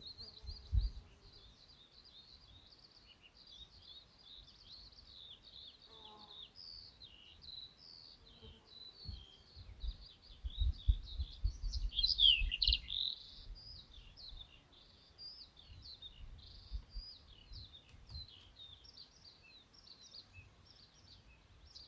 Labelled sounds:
Black-headed Bunting (Emberiza melanocephala)
- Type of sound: song